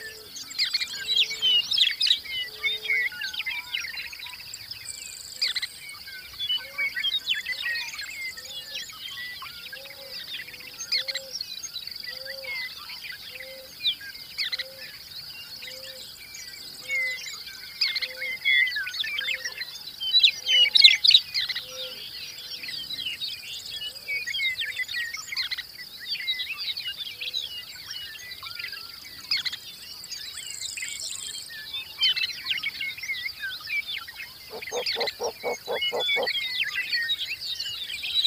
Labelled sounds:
Short-eared Owl (Asio flammeus)